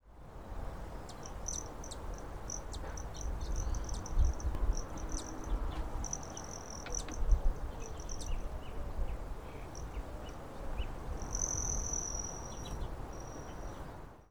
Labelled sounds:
Broad-tailed Hummingbird (Selasphorus platycercus)
- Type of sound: call, flight call
- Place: Lyons, Boulder County, Colorado, United States
- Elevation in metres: 1700
- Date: 2016-05-11 11:11
- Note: Single male flying in to feeder and then feeding